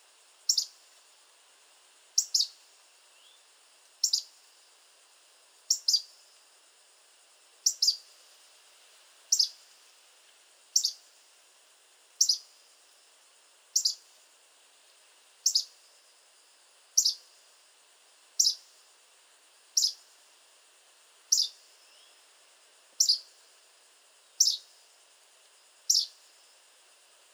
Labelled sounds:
Northern Cardinal (Cardinalis cardinalis)
- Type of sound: call